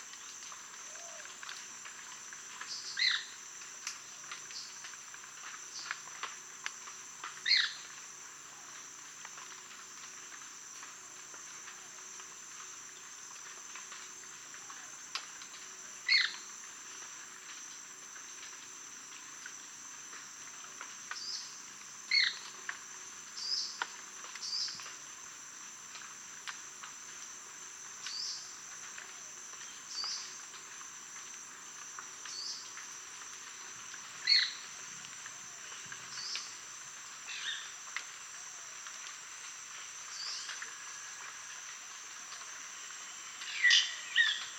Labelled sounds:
White-bearded Manakin (Manacus manacus)
- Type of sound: call